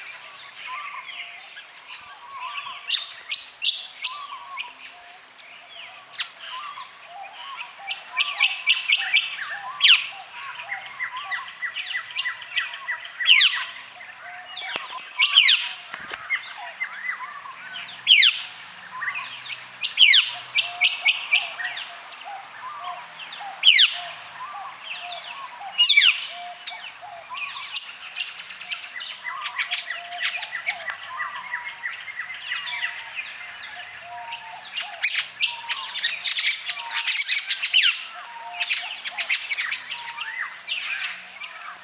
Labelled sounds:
Australasian Figbird (Sphecotheres vieilloti)
- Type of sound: call